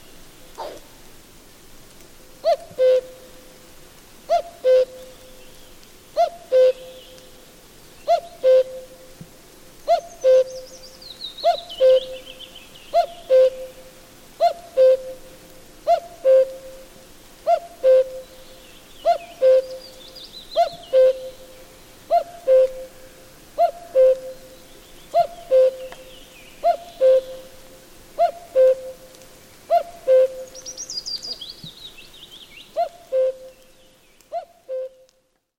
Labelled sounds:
Common Cuckoo (Cuculus canorus)
- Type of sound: song